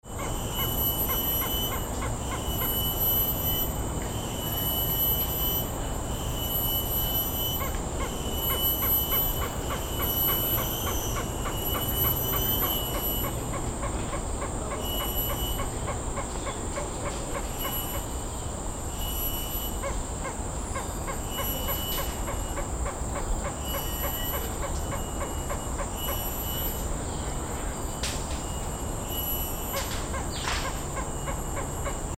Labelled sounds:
Red-crowned Barbet (Psilopogon rafflesii)
- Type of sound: call
- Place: Wallace Discovery Centre, Dairy Farm Nature Park, Singapore
- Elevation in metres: 50
- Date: 2017-12-03 07:30